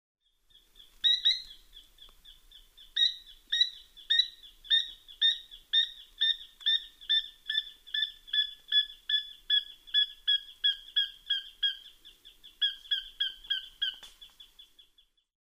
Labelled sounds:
Madagascar Flufftail (Sarothrura insularis)
- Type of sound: song
- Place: Ranomafana National Park, Fianarantsoa, Madagascar
- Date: 2012-10-21 17:00